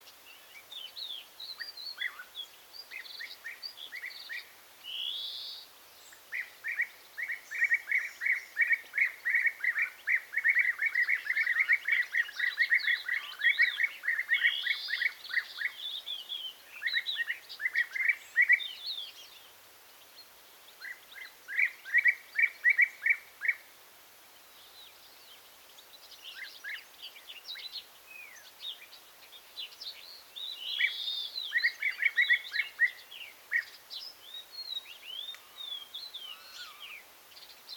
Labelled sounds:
European Bee-eater (Merops apiaster)
- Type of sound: call, flight call
- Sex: female, male
- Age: adult
- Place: Córdoba (near Santa Cruz), Córdoba, Andalucía, Spain
- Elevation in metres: 280
- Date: 2022-07-06
- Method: in the hand
- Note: varias parejas saludándose y preparando para su consumo las abejas y avispas que capturan. El hábitat consiste en un olivar de sierra en explotación tradicional de suelo escarpado y con matorral y vegetación herbácea